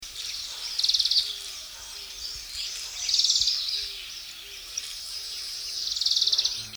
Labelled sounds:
Ultramarine Flycatcher (Ficedula superciliaris)
- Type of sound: song
- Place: Bhimtal, Nainital, Uttarakhand, India
- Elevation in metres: 1500
- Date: 2016-04-03 06:30